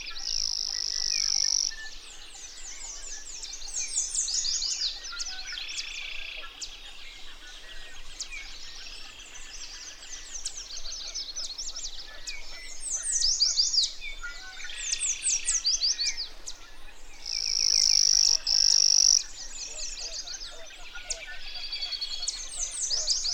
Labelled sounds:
Clay-colored Sparrow (Spizella pallida)
- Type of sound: song